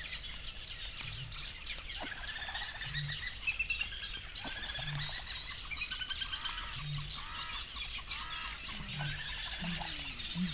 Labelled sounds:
Eurasian Bittern (Botaurus stellaris)
- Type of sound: song